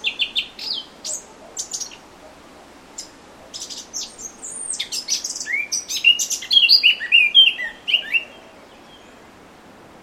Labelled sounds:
Eurasian Blackcap (Sylvia atricapilla)
- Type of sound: song